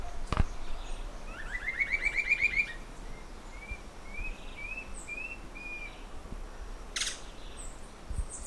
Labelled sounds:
Grey-hooded Attila (Attila rufus)
- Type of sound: alarm call, call, song
- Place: Itanhaém, SP. Rio Preto, Brazil
- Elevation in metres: 20
- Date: 2013-11-13 13:30
- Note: Three songs of this fantastic atlantic forest endemism